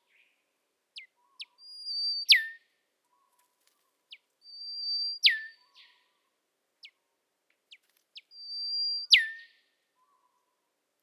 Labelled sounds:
Rufous Whistler (Pachycephala rufiventris)
- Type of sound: song